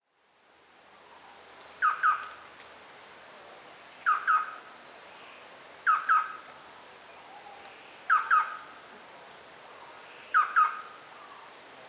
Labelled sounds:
Orange-breasted Trogon (Harpactes oreskios)
- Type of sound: call
- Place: Khlong Suan, Khlong Saeng Wildlife Sanctuary, Suratthani Province, Thailand
- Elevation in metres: 110
- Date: 2016-03-05 08:00
- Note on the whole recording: Same individual as XC332831